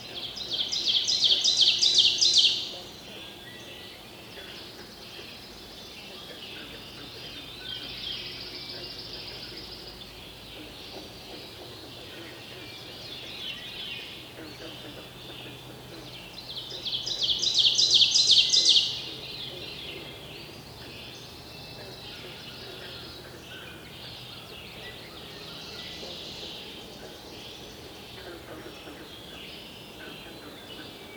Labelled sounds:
Ovenbird (Seiurus aurocapilla)
- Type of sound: song